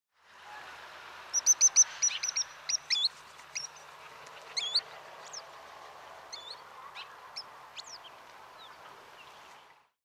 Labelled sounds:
Green Sandpiper (Tringa ochropus)
- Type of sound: call
- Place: Debre Birhan area, Ethiopia
- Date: 2015-12-03 18:00